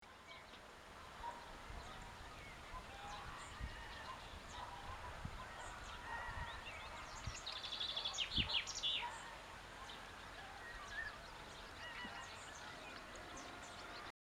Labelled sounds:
Common Chaffinch (Fringilla coelebs)
- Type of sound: song
- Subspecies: coelebs
- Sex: male
- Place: Toky, Pidvolochys'kyi district, Ternopil's'ka oblast, Ukraine
- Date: 2017-05-20 10:00